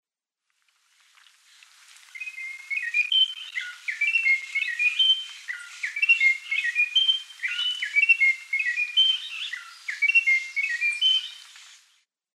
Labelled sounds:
Munchique Wood Wren (Henicorhina negreti)
- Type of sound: song
- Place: Entre La Romelia y El Planchon (PNN Munchique), Charguayaco, Vereda La Romelia, Mpio El Tambo, Cauca, Colombia
- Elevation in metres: 2585
- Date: 2000-09-29